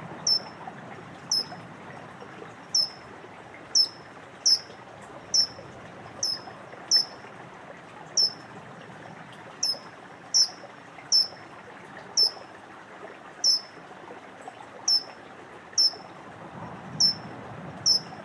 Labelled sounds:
Dunnock (Prunella modularis)
- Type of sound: call